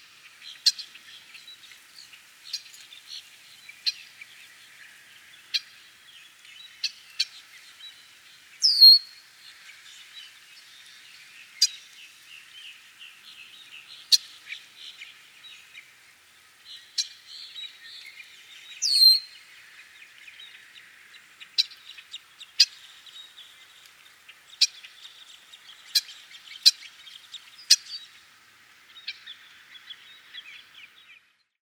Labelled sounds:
Red-winged Blackbird (Agelaius phoeniceus)